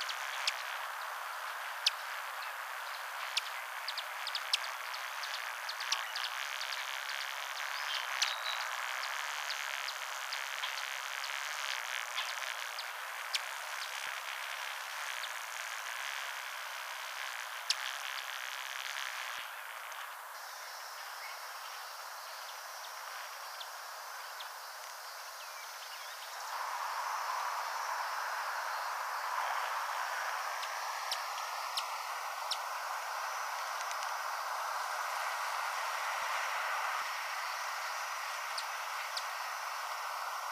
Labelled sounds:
Lucifer Sheartail (Calothorax lucifer)
- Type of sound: call